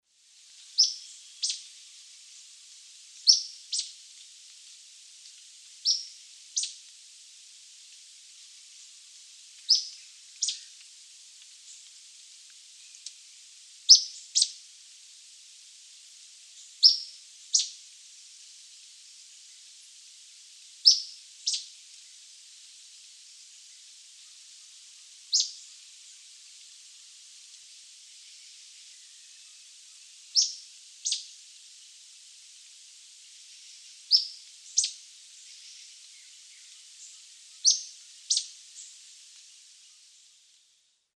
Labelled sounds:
Lesser Woodcreeper (Xiphorhynchus fuscus)
- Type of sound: song
- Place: Yacutinga Lodge, Andresito, Misiones, Argentina
- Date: 2005-08-14